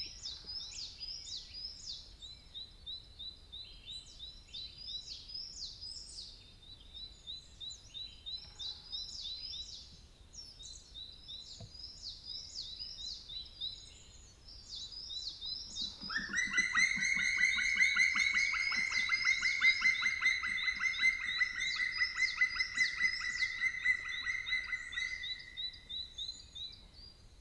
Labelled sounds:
Black Woodpecker (Dryocopus martius)